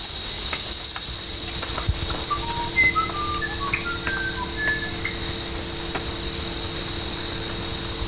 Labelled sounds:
Musician Wren (Cyphorhinus arada)
- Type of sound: song
- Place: Kapawi Lodge, 170km SE Puyo, Pastaza Province, Ecuador
- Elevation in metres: 260
- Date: 2001-04-08 09:00